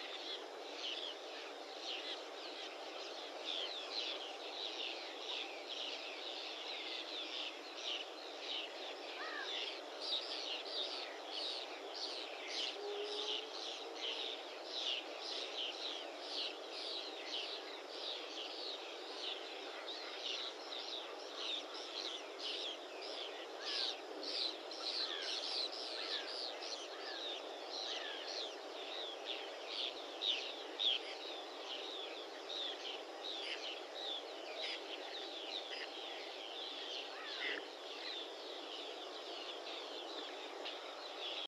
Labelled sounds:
Whiskered Tern (Chlidonias hybrida)